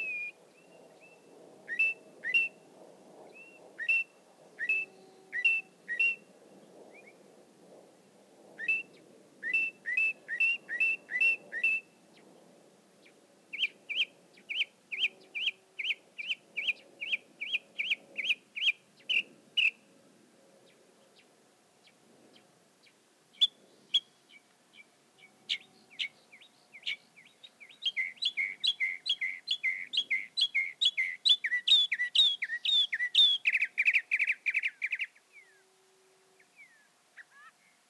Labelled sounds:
Northern Mockingbird (Mimus polyglottos)
- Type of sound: song